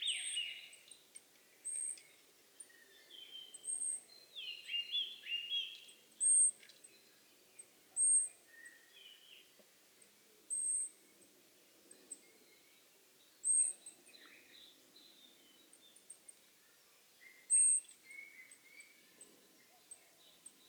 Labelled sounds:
Goldcrest (Regulus regulus)
- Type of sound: call